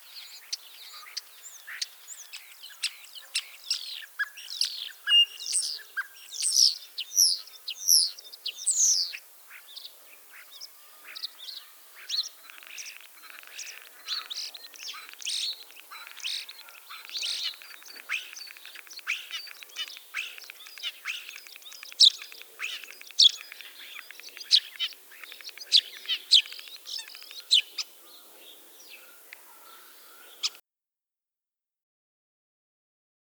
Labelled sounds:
Common Starling (Sturnus vulgaris)